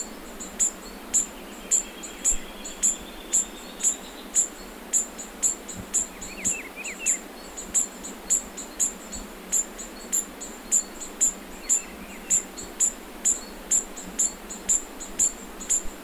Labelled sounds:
Green-crowned Plovercrest (Stephanoxis lalandi)
- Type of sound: song